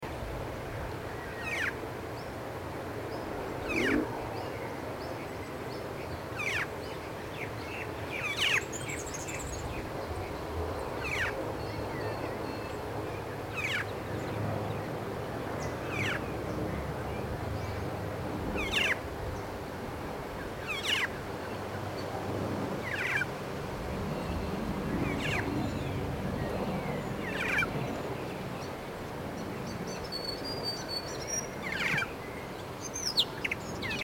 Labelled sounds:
Black-faced Cuckooshrike (Coracina novaehollandiae)
- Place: Fawkner, Darebin City, Victoria, Australia
- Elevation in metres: 80
- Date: 2021-10-16 15:45
- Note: A bird calling from trees. It moves between trees at least once